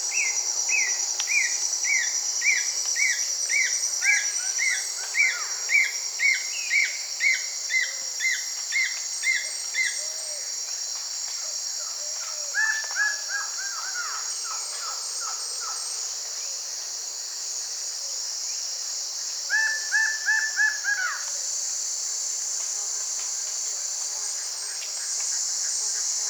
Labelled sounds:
Brown Nunlet (Nonnula brunnea)
- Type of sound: song